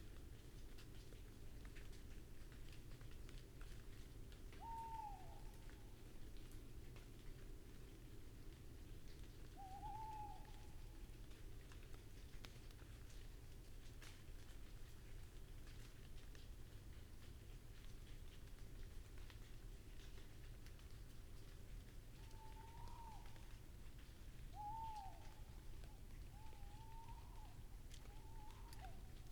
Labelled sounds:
Tawny Owl (Strix aluco)
- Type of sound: call